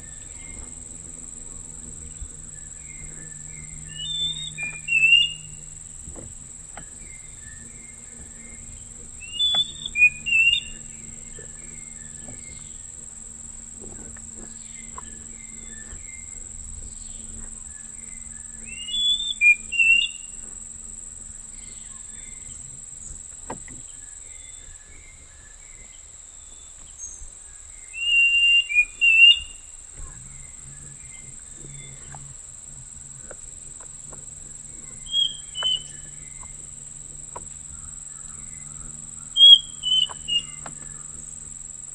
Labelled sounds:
Plaintive Cuckoo (Cacomantis merulinus)
- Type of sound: song